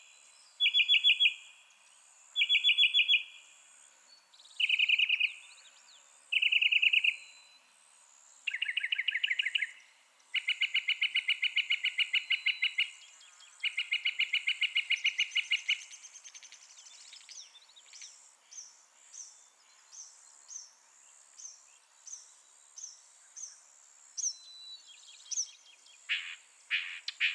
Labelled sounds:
Northern Mockingbird (Mimus polyglottos)
- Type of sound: song